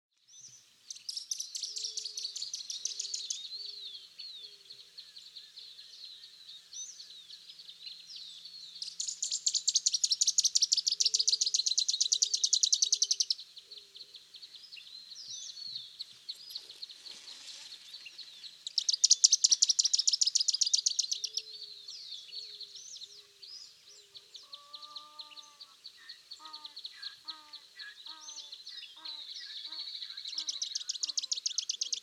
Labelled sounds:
White-bellied Tyrannulet (Serpophaga munda)
- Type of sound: song
- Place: North of Cafayate, Salta, Argentina
- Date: 2013-10-14 09:00
- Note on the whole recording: ID certainty 90%. Also: Spot-backed Puffbird